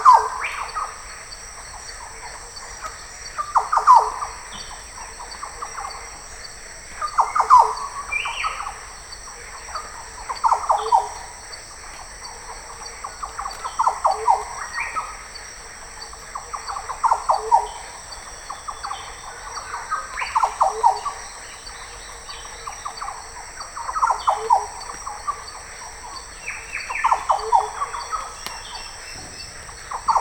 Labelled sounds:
Green Oriole (Oriolus flavocinctus)
- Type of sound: song